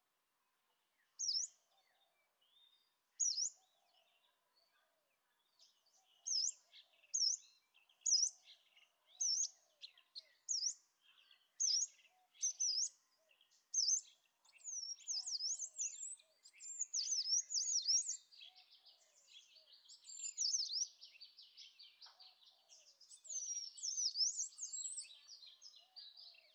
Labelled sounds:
Yellow-browed Warbler (Phylloscopus inornatus)
- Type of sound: song